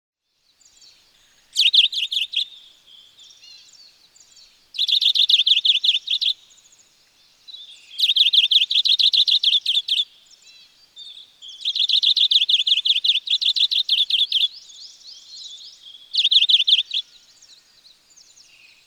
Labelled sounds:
Spectacled Finch (Callacanthis burtoni)
- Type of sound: song
- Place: Lokat Bangus, Kashmir, India
- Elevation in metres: 2900
- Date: 2019-06-28 08:00